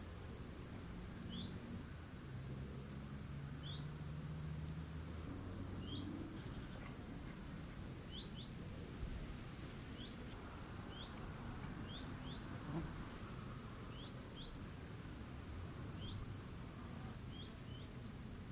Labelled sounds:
Common Chiffchaff (Phylloscopus collybita)
- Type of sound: call
- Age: adult
- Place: Region Hannover (near Uetze), Niedersachsen, Germany
- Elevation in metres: 60
- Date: 2021-08-15 12:05
- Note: Tascam DR-05X – Unattended DayMiG recording - not modified. Habitat: House gardens. Calls were selected from different call sequences of about two minutes length and put together for this audio